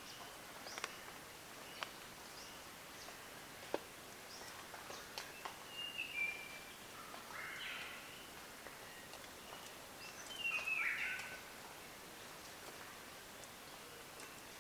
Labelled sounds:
Olive-flanked Ground Robin (Cossypha anomala)
- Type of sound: song